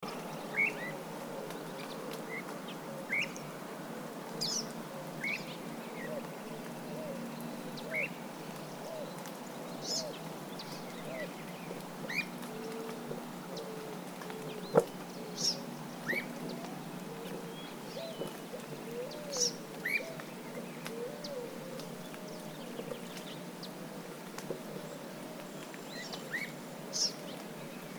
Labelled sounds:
Streamer-tailed Tyrant (Gubernetes yetapa)
- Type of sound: call
- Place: Buri, São Paulo State, Brazil
- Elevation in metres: 600
- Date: 2015-06-28 07:00
- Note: FCF01436 - Fonoteca Casa da Floresta